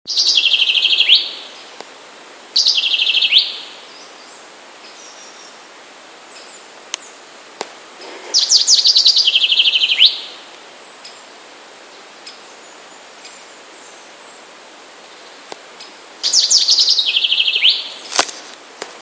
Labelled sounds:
Common Chaffinch (Fringilla coelebs)
- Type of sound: song
- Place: Wolfshain, Germany
- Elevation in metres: 140
- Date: 2014-07-12 10:00